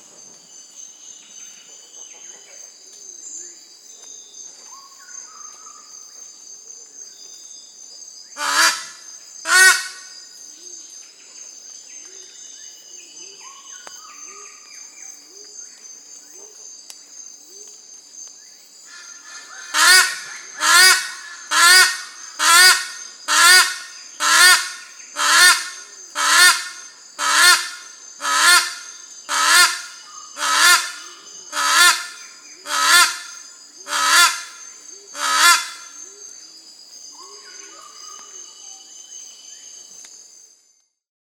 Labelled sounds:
Collared Brushturkey (Talegalla jobiensis)
- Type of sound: call